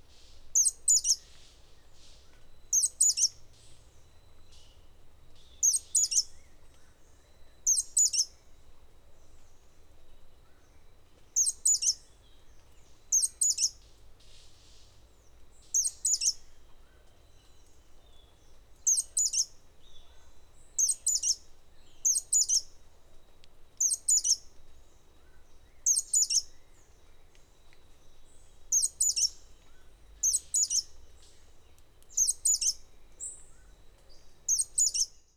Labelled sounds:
Scale-throated Hermit (Phaethornis eurynome)
- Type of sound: song